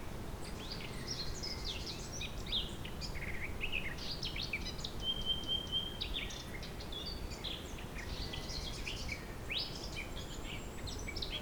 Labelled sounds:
Eurasian Blackcap (Sylvia atricapilla)
- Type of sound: song